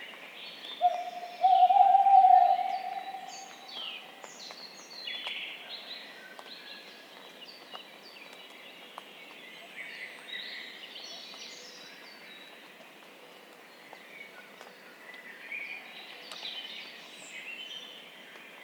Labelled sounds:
Tawny Owl (Strix aluco)
- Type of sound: song